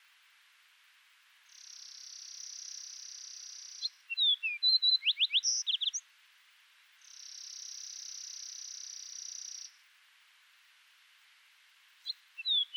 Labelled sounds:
Slate-colored Fox Sparrow (Passerella schistacea)
- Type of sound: song